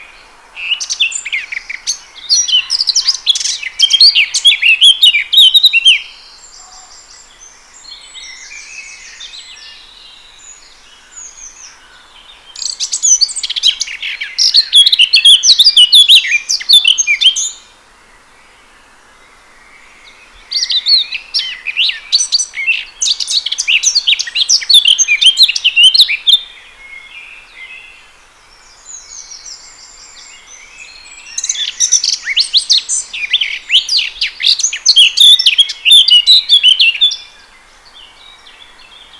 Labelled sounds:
Eurasian Blackcap (Sylvia atricapilla)
- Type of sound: song